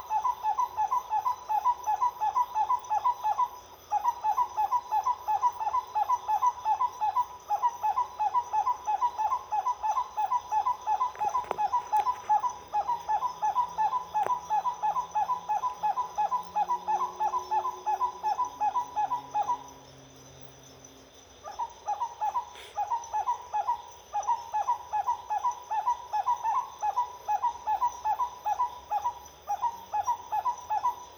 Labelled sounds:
Spot-winged Wood Quail (Odontophorus capueira)